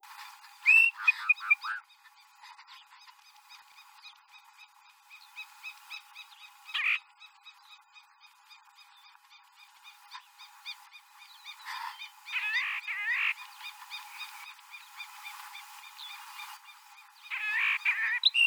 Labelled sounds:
Hildebrandt's Starling (Lamprotornis hildebrandti)
- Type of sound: song
- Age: adult
- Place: Mara North Conservancy, Narok County, Kenya
- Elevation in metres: 1700
- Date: 2021-10-04 08:29
- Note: Bird singing from low acacia bush in savannah. Same bird as XC771994. Recording extracted from camera video. Amplified and wind and camera noise below 800 kHz removed using Audacity